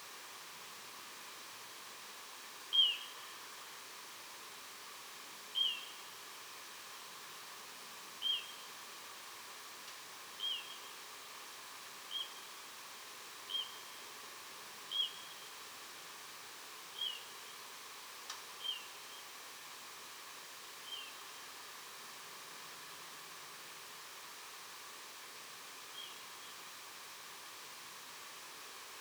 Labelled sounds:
Little Ringed Plover (Charadrius dubius)
- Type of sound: nocturnal flight call
- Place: Premià de Mar, Spain
- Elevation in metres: 0
- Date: 2023-06-16 05:00